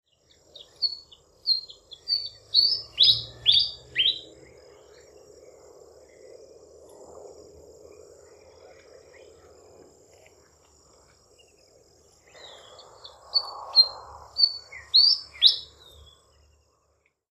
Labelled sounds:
Malaysian Pied Fantail (Rhipidura javanica)
- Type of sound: song
- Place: Nopparat Thara NP, Krabi, Thailand
- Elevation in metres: 50
- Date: 2008-12-24 07:20